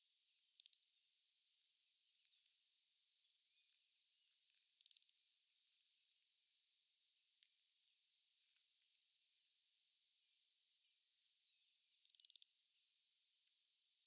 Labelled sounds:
Blue-black Grassquit (Volatinia jacarina)
- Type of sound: song